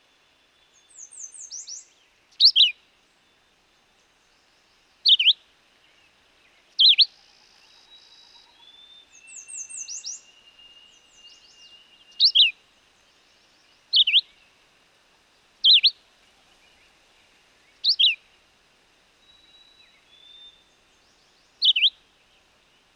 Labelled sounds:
Philadelphia Vireo (Vireo philadelphicus)
- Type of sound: song